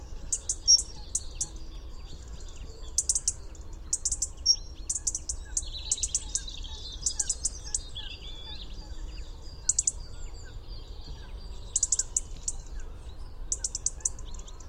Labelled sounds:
European Robin (Erithacus rubecula)
- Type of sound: call
- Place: Petit-Mars, Loire-Atlantique, Pays de la Loire, France
- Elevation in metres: 10
- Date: 2016-01-09 09:30